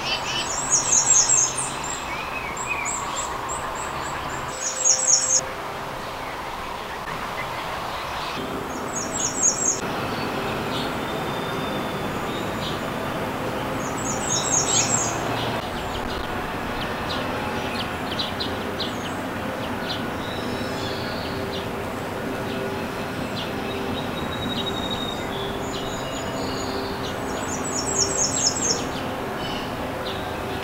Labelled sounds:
Cape May Warbler (Setophaga tigrina)
- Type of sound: song